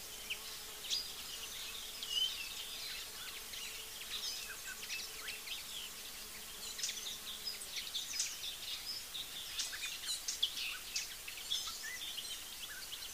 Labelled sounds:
Common Linnet (Linaria cannabina)